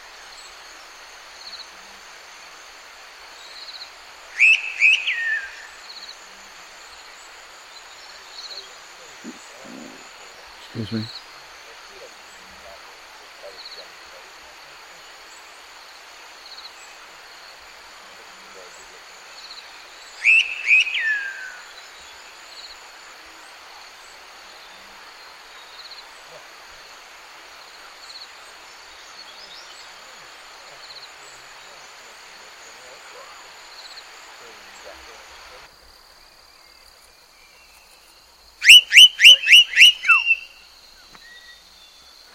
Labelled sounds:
Piping Crow (Corvus typicus)